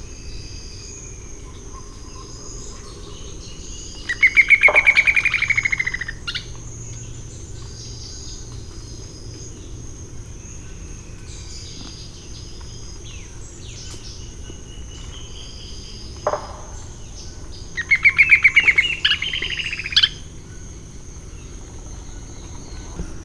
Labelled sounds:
Dusky Antbird (Cercomacroides tyrannina)
- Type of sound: song